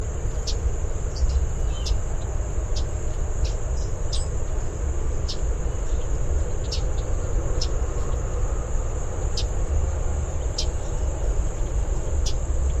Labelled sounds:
Common Yellowthroat (Geothlypis trichas)
- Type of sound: call
- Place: Minatitlan, refineria de SAnta Alejandrina, Veracruz, Mexico
- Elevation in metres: 40
- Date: 2015-10-30 08:30